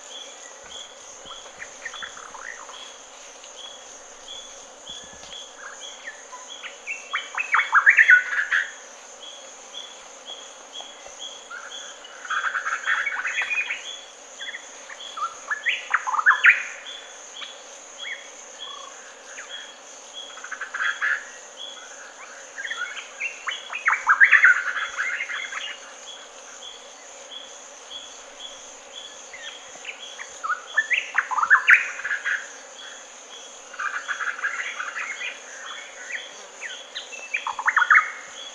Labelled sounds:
Eastern Nicator (Nicator gularis)
- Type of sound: song